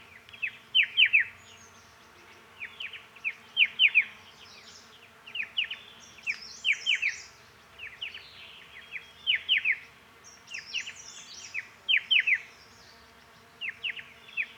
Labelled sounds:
Himalayan Shrike-babbler (Pteruthius ripleyi)
- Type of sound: song